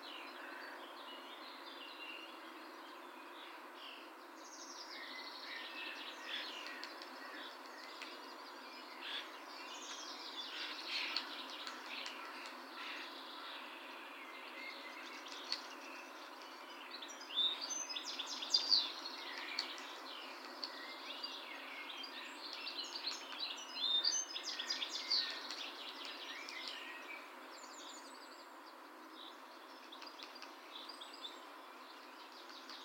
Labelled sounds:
European Goldfinch (Carduelis carduelis)